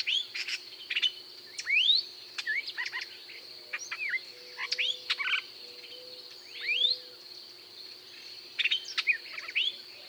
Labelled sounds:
Hooded Oriole (Icterus cucullatus)
- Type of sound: dawn song